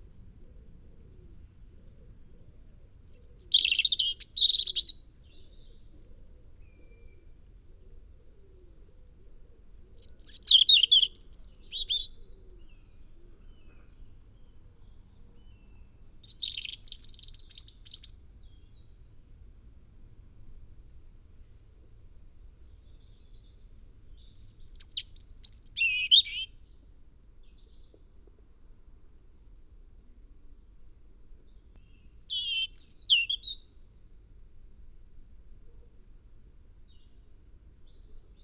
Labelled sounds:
European Robin (Erithacus rubecula)
- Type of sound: song